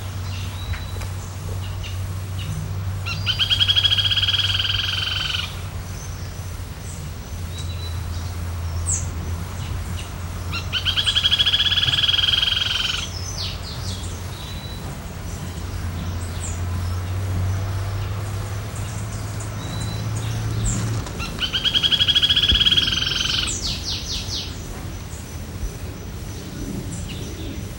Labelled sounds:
Cinereous-breasted Spinetail (Synallaxis hypospodia)
- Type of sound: song